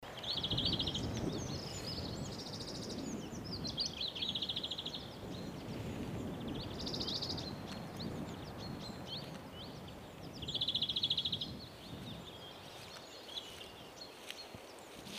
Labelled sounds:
European Greenfinch (Chloris chloris)
- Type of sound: song
- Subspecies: chloris
- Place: De Zilk, Amsterdamse Waterleidingduinen, Netherlands
- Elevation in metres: 0
- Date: 2010-04-10 11:58